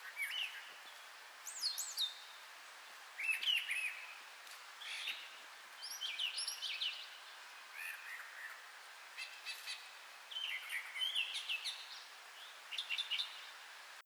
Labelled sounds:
Brown Thrasher (Toxostoma rufum)
- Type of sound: song
- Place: Steven's Institute Cliffs, Hoboken, Hudson County, New Jersey, United States
- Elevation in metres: 20
- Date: 2016-04-26 10:00